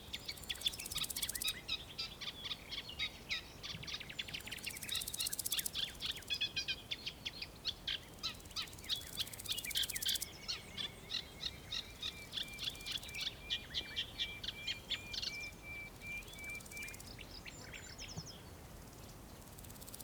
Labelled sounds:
African Reed Warbler (Acrocephalus baeticatus)
- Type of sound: song